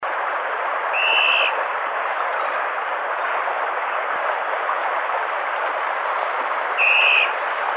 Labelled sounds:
Highland Elaenia (Elaenia obscura)
- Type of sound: call
- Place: Tariquia, El Cajón, Tarija, Bolivia
- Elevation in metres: 670
- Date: 2004-08-21 9:00